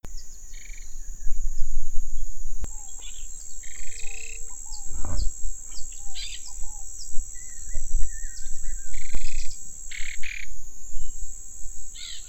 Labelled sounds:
Yellow Tyrannulet (Capsiempis flaveola)
- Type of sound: song
- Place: Santa Rita do Novo Destino, Goiás, Chácara Jayrson, Brazil
- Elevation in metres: 500
- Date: 2020-12-29 8:42